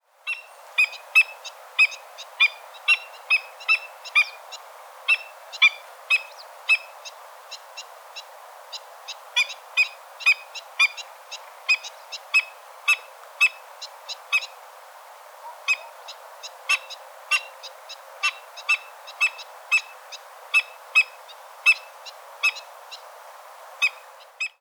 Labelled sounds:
Black-winged Stilt (Himantopus himantopus)
- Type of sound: alarm call, flight call
- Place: Salinas da Ribeira do Almargem, Tavira, Faro, Portugal
- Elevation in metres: 0
- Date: 2021-08-05 09:33